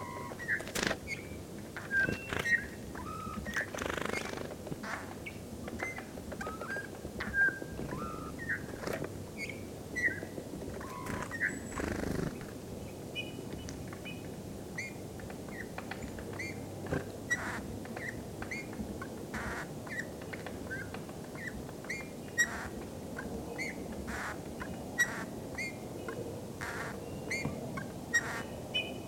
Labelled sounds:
Eurasian Bullfinch (Pyrrhula pyrrhula)
- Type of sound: song